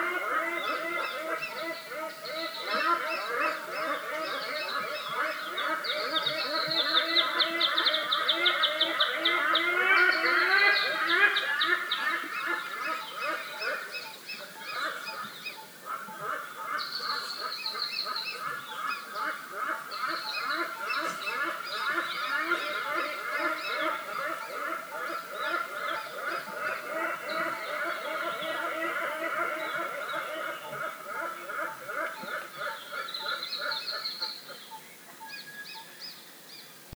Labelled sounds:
Black-and-white-casqued Hornbill (Bycanistes subcylindricus)
- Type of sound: call